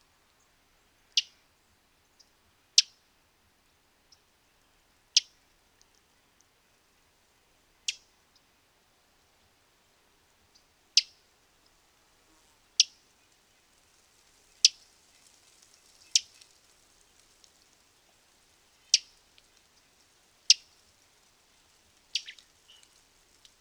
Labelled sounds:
Slate-colored Fox Sparrow (Passerella schistacea)
- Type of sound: call